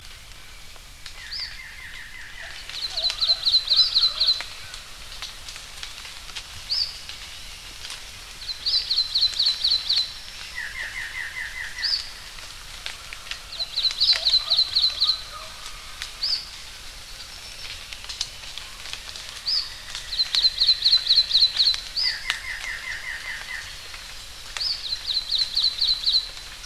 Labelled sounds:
Rufous-crowned Greenlet (Hylophilus poicilotis)